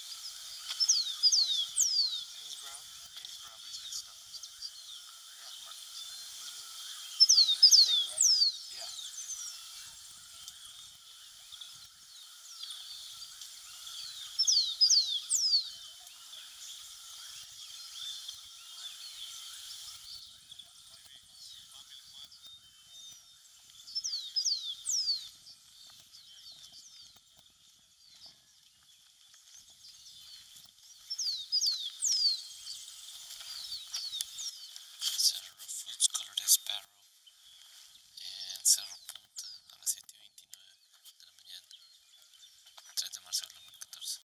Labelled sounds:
Rufous-collared Sparrow (Zonotrichia capensis)
- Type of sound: song